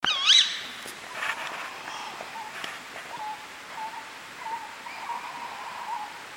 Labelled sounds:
Tawny Owl (Strix aluco)
- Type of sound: call
- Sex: female
- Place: Gmina Krempna (near Krempna), jasielski, Województwo podkarpackie, Poland
- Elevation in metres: 10
- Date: 2015-05-04 01:00